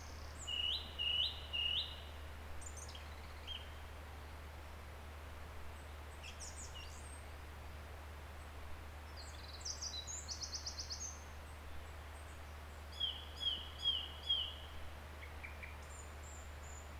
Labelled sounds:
Song Thrush (Turdus philomelos)
- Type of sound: subsong